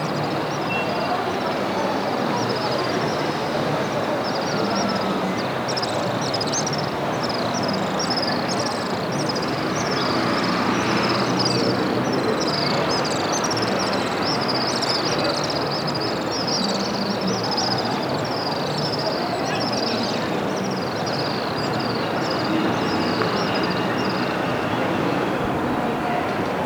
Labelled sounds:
Little Swift (Apus affinis)
- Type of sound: flight call
- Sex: female, male
- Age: adult
- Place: Gem West (near Imbo), Rangwe, Homa Bay County, Kenya
- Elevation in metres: 1300
- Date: 2023-05-31 07:30